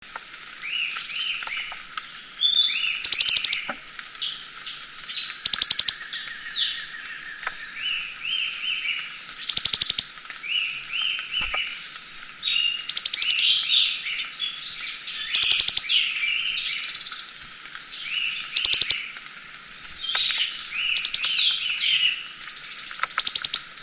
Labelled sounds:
Squamate Antbird (Myrmoderus squamosus)
- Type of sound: call
- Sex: female, male
- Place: São Miguel Arcanjo, São Paulo, Brazil
- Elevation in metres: 800
- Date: 2017-10-26 07:00
- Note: FCF2332 - Fonoteca Casa da Floresta